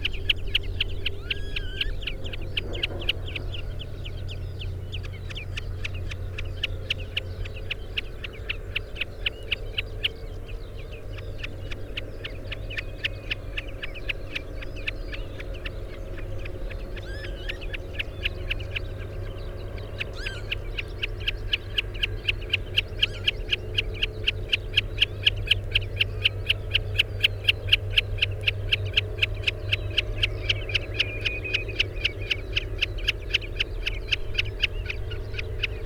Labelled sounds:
Common Snipe (Gallinago gallinago)
- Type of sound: call